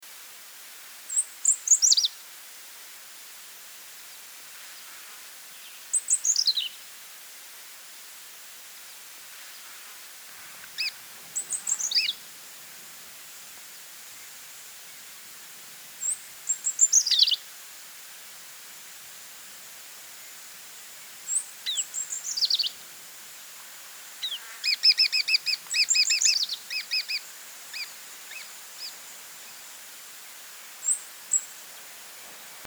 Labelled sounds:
Pink-breasted Lark (Calendulauda poecilosterna)
- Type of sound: song
- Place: Monduli, Arusha Region, Tanzania
- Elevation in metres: 1200
- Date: 2017-11-12 09:43